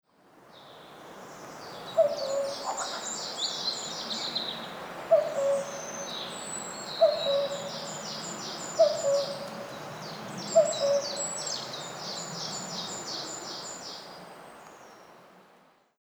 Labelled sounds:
Common Cuckoo (Cuculus canorus)
- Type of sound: call, song
- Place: Naturpark Stromberg-Heuchelberg, Baden-Württemberg, Germany
- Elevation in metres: 400
- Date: 2015-04-13
- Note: Noon in mixed forest